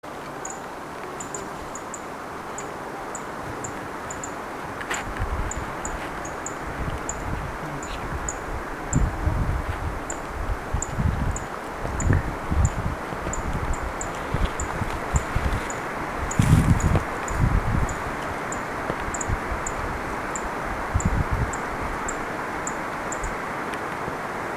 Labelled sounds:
Rustic Bunting (Emberiza rustica)
- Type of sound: alarm call
- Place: Momskiy Natsional'nyy Ulus, Sakha Republic, Russian Federation
- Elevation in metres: 420
- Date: 2021-06-18 09:30